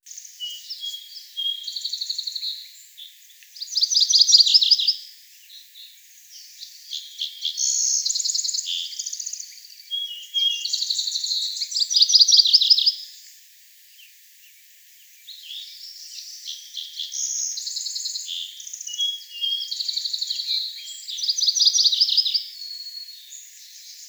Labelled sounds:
MacGillivray's Warbler (Geothlypis tolmiei)
- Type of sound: song
- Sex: male
- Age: adult
- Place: Elk Creek Lane Bridge, Gravelford, Coos County, Oregon, United States
- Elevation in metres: 20
- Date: 2021-04-27 10:13